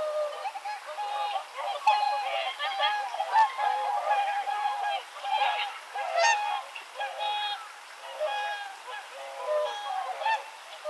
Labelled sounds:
Whooper Swan (Cygnus cygnus)